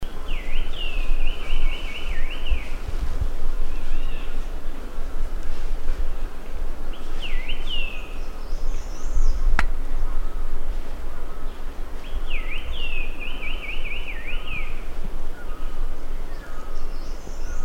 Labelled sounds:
Rufous-backed Sibia (Leioptila annectens)
- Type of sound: song
- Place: Eaglenest Wildlife Sanctuary, Arunachal Pradesh, India
- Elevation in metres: 2300
- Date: 2011-04-22 11:00